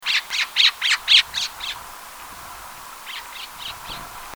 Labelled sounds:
Woodhouse's Scrub Jay (Aphelocoma woodhouseii)
- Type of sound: flight call
- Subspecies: woodhouseii
- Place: Black Canyon of the Gunnison River, Gunnison Co, CO, United States
- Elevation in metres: 2600
- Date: 2015-04-21 14:17